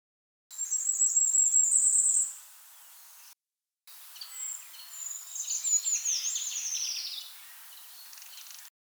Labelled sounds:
Common Firecrest (Regulus ignicapilla)
- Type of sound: song
- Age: adult
- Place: Waldrand, Feldmark Nord, Hagenheim/Hofstetten, Landsberg am Lech, Oberbayern, Bayern, Germany
- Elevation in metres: 700
- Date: 2020-04-02 10:06
- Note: short cut cut of a long recording. Second part (to compare) song of Certhia familiaris